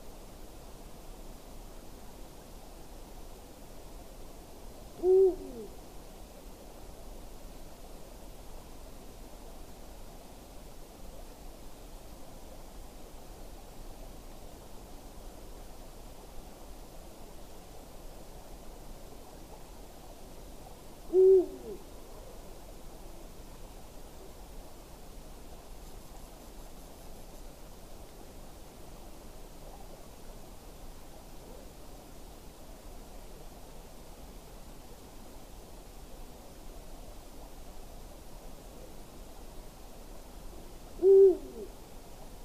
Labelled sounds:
Eurasian Eagle-Owl (Bubo bubo)